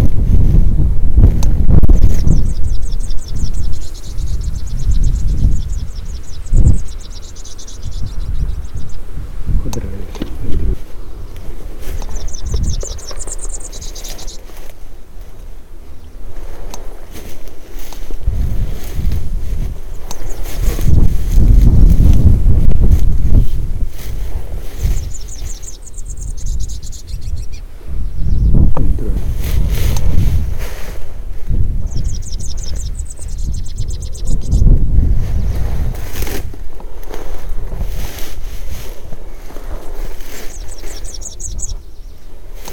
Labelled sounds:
Greater Yellow Finch (Sicalis auriventris)
- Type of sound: song